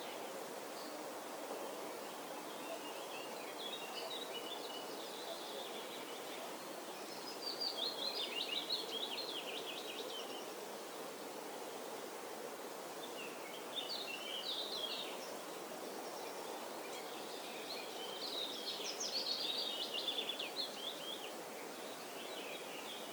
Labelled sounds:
Eurasian Blackcap (Sylvia atricapilla)